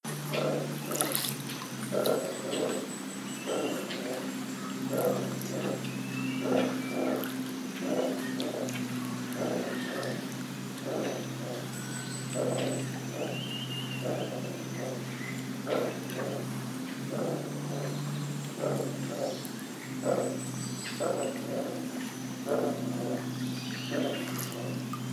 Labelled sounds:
Bare-throated Tiger Heron (Tigrisoma mexicanum)
- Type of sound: song
- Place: Colorado (near Roxana, Pococí), Pococí, Limón, Costa Rica
- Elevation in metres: 5
- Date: 2019-03-18 08:00